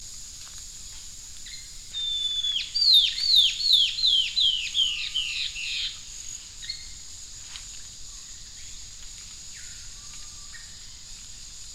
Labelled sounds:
Bare-eyed Antbird (Rhegmatorhina gymnops)
- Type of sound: song
- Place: Rio Cristalino Jungle Lodge, Mato Grosso, Brazil
- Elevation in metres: 200
- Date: 2005-07-24 10:00
- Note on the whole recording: ID certainty 100%. (Archiv. tape 374 side B track 13 seq. B)